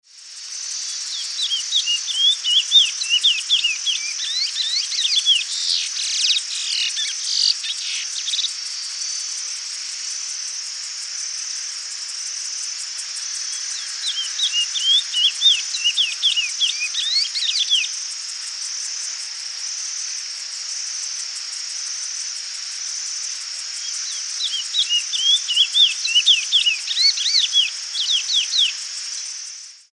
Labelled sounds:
Chestnut-bellied Seed Finch (Sporophila angolensis)
- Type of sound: song
- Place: PN Iguazu, entradaestacion, Misiones, Argentina